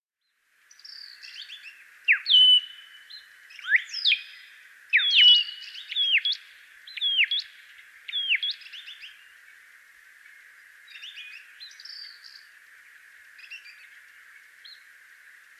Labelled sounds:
Scrub Blackbird (Dives warczewiczi)
- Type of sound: song
- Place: Huaylas, Ancash, Peru
- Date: 2008-07-26 06:30
- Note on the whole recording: ID certainty 100%. (Archiv. tape 532 side A track 101 seq. A)